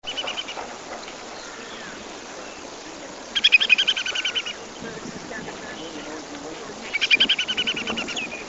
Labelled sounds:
Eurasian Whimbrel (Numenius phaeopus)
- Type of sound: call, flight call
- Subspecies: phaeopus
- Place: Oued Massa, Morocco
- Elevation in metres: 0
- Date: 2008-09-13
- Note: In flight over the estuary